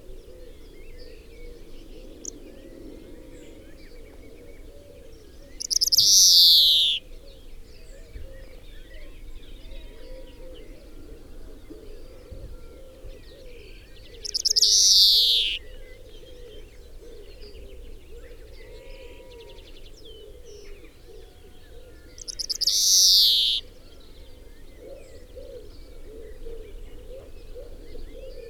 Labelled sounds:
European Greenfinch (Chloris chloris)
- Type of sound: call